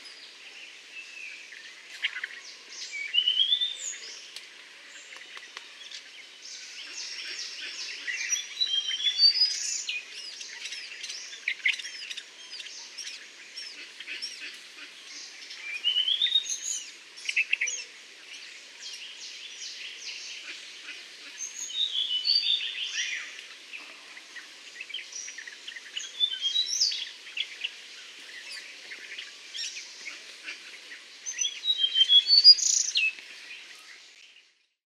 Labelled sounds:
Tickell's Blue Flycatcher (Cyornis tickelliae)
- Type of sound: song